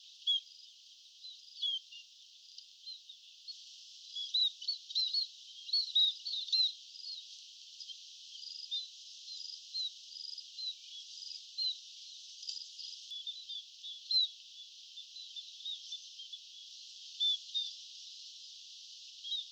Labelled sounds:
Scaly-breasted Munia (Lonchura punctulata)
- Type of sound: song
- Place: Muang Pattaya, Amphoe Bang Lamung, Chang Wat Chon Buri, Thailand
- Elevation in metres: 40
- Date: 2017-02-02 15:30